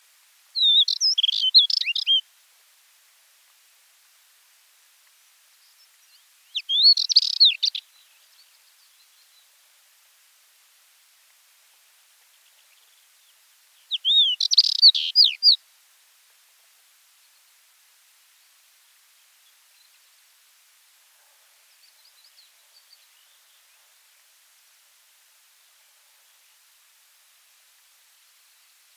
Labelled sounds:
Spectacled Warbler (Curruca conspicillata)
- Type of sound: song
- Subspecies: conspicillata
- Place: Baden-Württemberg (near Feldberg (Schwarzwald)), Freiburg, Baden-Württemberg, Germany
- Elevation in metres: 1400
- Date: 2017-06-08 09:00
- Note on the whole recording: extra-range record of singing male in Germany, near the top of the highest mountain of the Black Forest (at altitude c. 1400 mNN), curiously, at almost exactly the same spot a singing male was first recorded 2 years and 1 day earlier, which stayed for over 1 week (see XC253727 and XC253726) - possibly the same individual? The recording was taken from a distance of only c. 15 m. The bird was singing for long periods without changing the perch